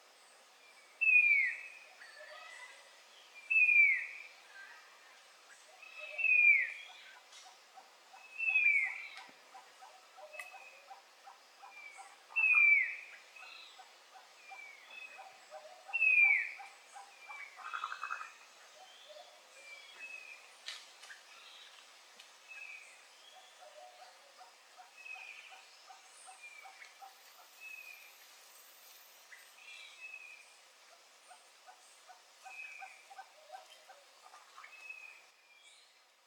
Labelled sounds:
Slaty-capped Shrike-Vireo (Vireolanius leucotis)
- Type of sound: song